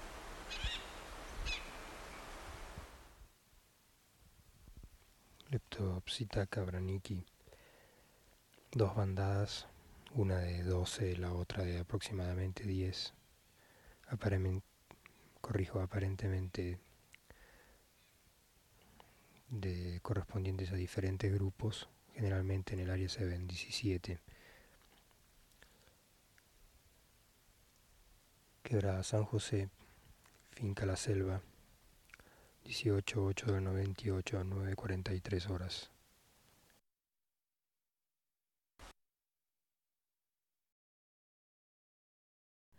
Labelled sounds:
Golden-plumed Parakeet (Leptosittaca branickii)
- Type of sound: call